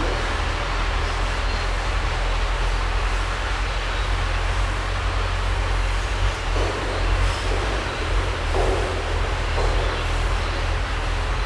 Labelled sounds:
Ural Owl (Strix uralensis)